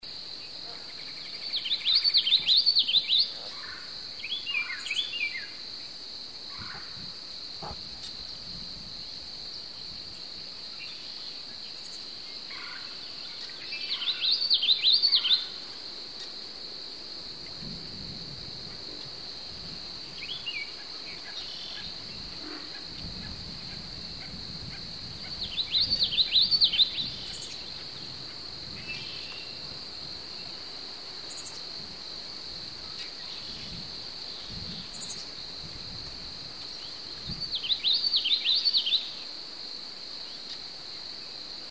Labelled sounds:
Common Yellowthroat (Geothlypis trichas)
- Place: St. Marks NWR, Wakulla County, Florida, United States
- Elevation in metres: 0
- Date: 2021-05-09 09:53